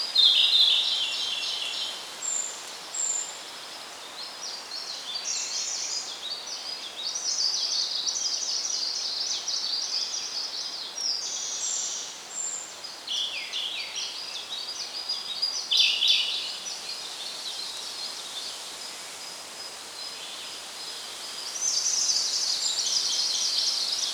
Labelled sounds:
Common Chiffchaff (Phylloscopus collybita)
- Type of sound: song